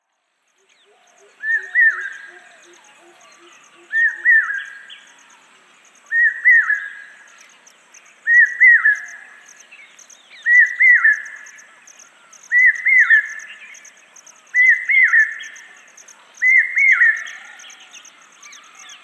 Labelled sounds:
Common Hawk-Cuckoo (Hierococcyx varius)
- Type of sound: song
- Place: Chitwan (near Ratnanagar), Narayani, Central Region, Nepal
- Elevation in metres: 190
- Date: 2012-03-29 17:00